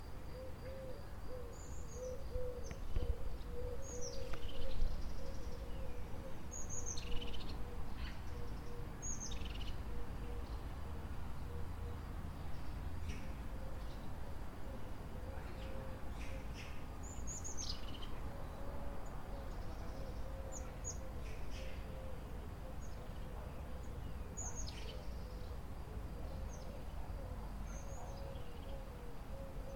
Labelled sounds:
European Crested Tit (Lophophanes cristatus)
- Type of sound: call, song
- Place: Baix Camp (near Cambrils), Tarragona, Catalunya, Spain
- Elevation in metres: 0
- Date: 2020-07-29 09:00